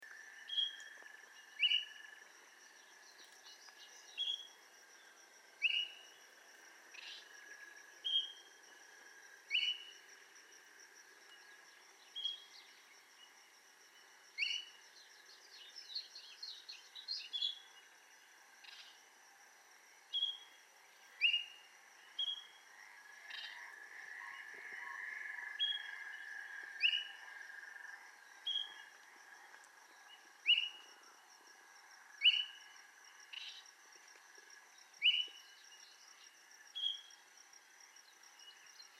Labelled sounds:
Streak-backed Oriole (Icterus pustulatus)
- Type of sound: dawn song
- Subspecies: microstictus
- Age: adult
- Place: Minas Nuevas, Álamos, Sonora, Mexico
- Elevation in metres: 400
- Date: 2019-07-22 04:50
- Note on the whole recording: individual no 1 here on this date; Arroyo Aguamarina